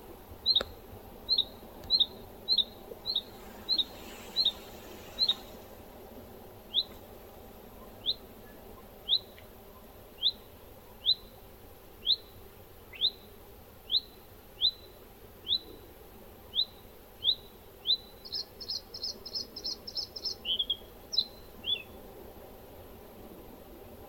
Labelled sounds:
Bluethroat (Luscinia svecica)
- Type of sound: song